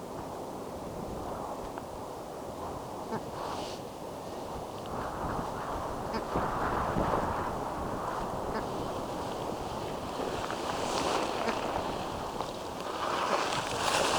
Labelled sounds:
Great Skua (Stercorarius skua)